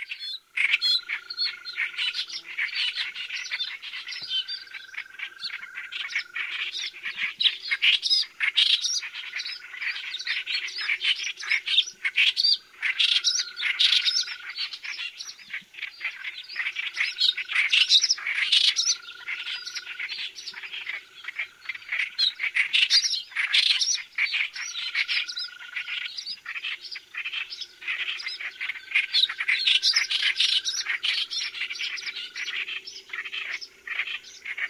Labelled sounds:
Clamorous Reed Warbler (Acrocephalus stentoreus)
- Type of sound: song